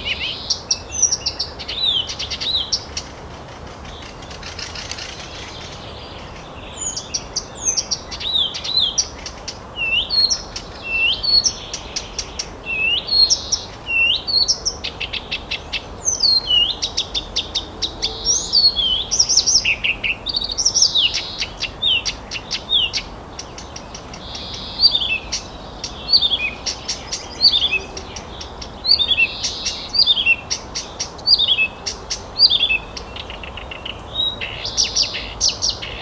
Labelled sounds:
Blyth's Reed Warbler (Acrocephalus dumetorum)
- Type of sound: song